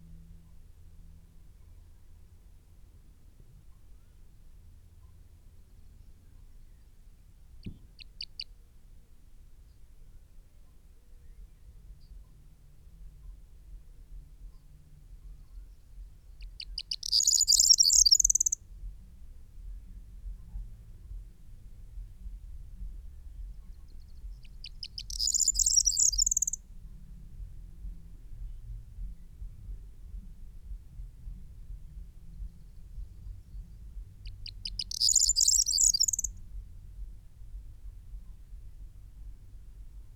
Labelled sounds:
Corn Bunting (Emberiza calandra)
- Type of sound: song